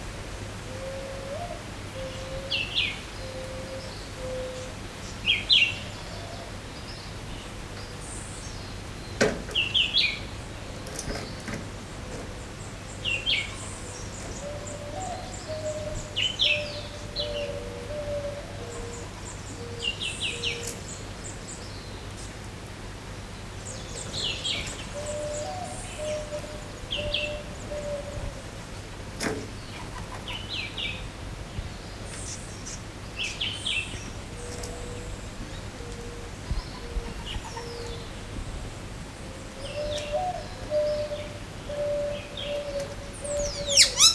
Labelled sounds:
Black-whiskered Vireo (Vireo altiloquus)
- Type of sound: song